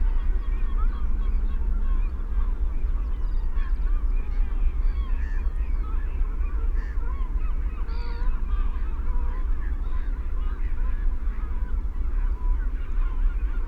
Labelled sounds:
Canada Goose (Branta canadensis)
- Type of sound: call